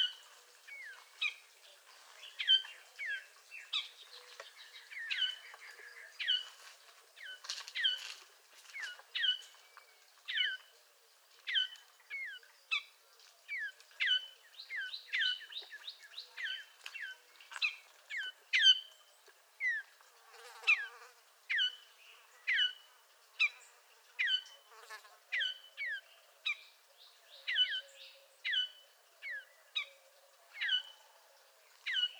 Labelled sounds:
Bullock's Oriole (Icterus bullockii)
- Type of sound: call